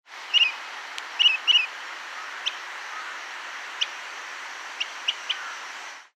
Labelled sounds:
Chestnut-headed Bee-eater (Merops leschenaulti)
- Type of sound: call